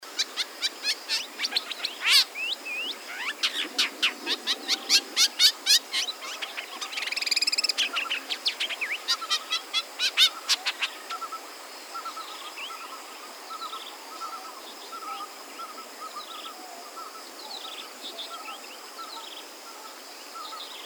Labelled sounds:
Ashy Woodswallow (Artamus fuscus)
- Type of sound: song
- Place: Khao Yai National Park, Nakhon Ratchasima, Thailand
- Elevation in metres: 750
- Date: 2007-06-20 08:39
- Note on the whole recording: Song from one bird perched on a power line